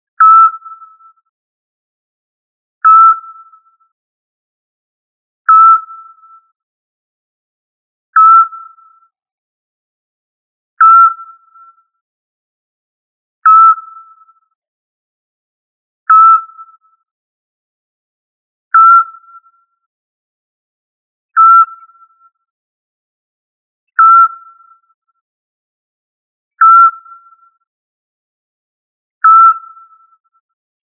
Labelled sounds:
Eurasian Scops Owl (Otus scops)
- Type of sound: song
- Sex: male
- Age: adult
- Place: Gliwice, Gliwice, Śląskie, Poland
- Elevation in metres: 240
- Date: 2021-06-14 01:00